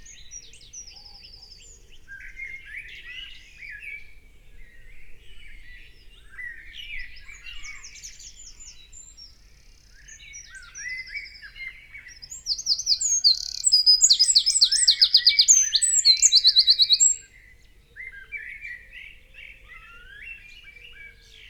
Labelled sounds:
Eurasian Wren (Troglodytes troglodytes)
- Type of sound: song